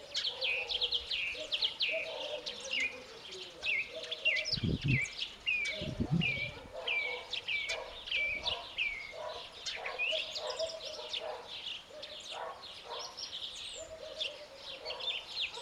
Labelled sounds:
Song Thrush (Turdus philomelos)
- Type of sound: song